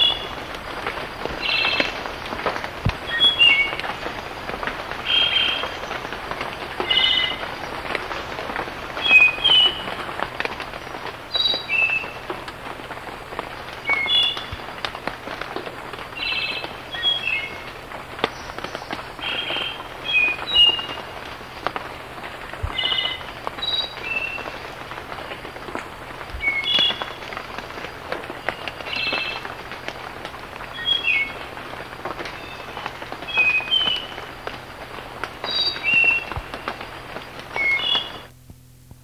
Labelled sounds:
Speckled Nightingale-Thrush (Catharus maculatus)
- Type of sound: song